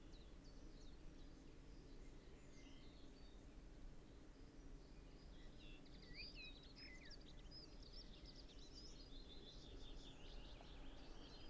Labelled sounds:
Willow Warbler (Phylloscopus trochilus)
- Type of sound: song